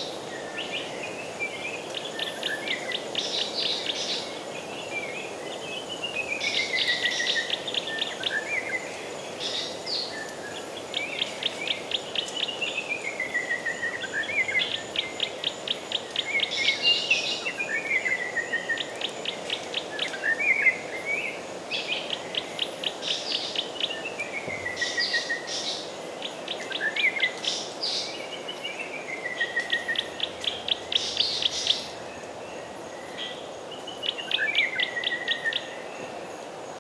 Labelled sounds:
Chorister Robin-Chat (Cossypha dichroa)
- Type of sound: song